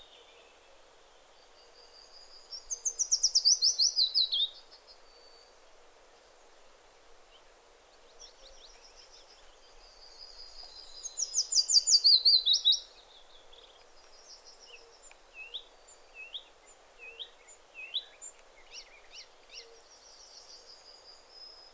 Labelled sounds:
Bluethroat (Luscinia svecica)
- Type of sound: song